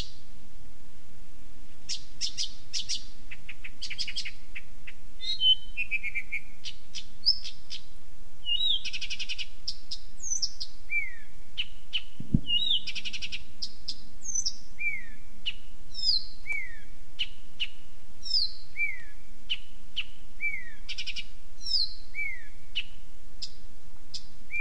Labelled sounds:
Blyth's Reed Warbler (Acrocephalus dumetorum)
- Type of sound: song